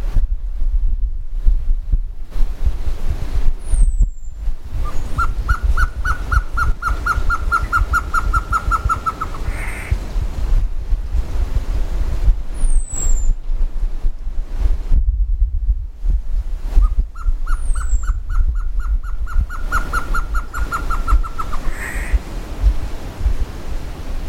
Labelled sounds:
Great Antshrike (Taraba major)
- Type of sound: song